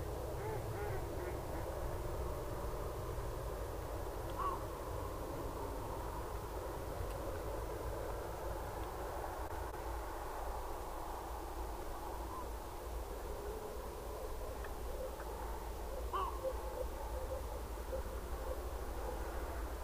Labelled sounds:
Eurasian Bittern (Botaurus stellaris)
- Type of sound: call